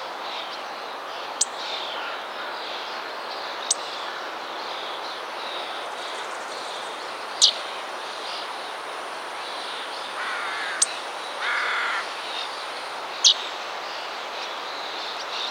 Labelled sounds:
Common Yellowthroat (Geothlypis trichas)
- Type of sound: call